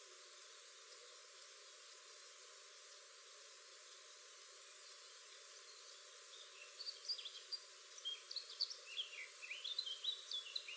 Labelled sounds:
Eurasian Blackcap (Sylvia atricapilla)
- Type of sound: song